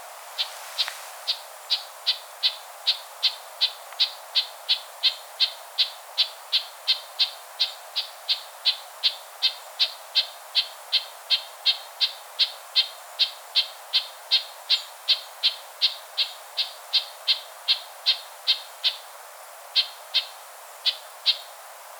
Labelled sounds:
Red-breasted Nuthatch (Sitta canadensis)
- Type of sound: alarm call
- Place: Ramsey Canyon Preserve, Cochise County, Arizona, United States
- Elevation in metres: 1700
- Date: 2020-01-26 11:00